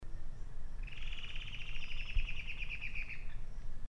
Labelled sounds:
Red-billed Scythebill (Campylorhamphus trochilirostris)
- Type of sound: song
- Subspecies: venezuelensis
- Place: Finca Ramírez, vereda Ayacucho, San Cayetano, Norte de Santander, Colombia
- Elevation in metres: 550
- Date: 2009-12-20 05:30